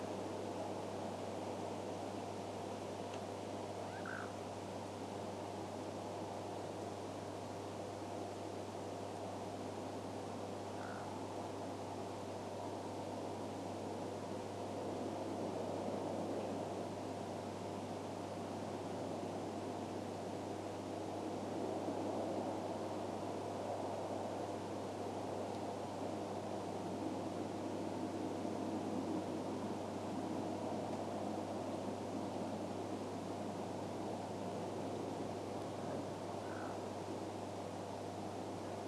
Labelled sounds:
Mute Swan (Cygnus olor)
- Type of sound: call, nocturnal flight call
- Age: adult
- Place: Stratford-on-Avon District (near Earlswood), Warwickshire, England, United Kingdom
- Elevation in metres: 140
- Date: 2023-05-25 02:39
- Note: +5 gain and High Pass Filter (12dB up to 250Hz) applied to these three calls of Mute Swan. Recorded from a suburban garden near two canal feeder Reservoirs